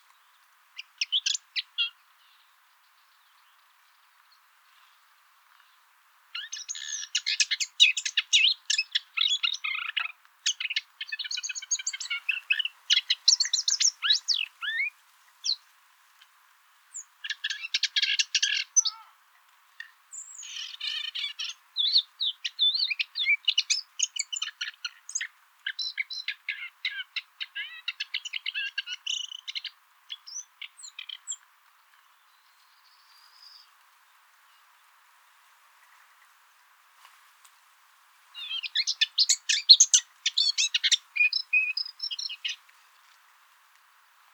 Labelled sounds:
Eastern Subalpine Warbler (Curruca cantillans)
- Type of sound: song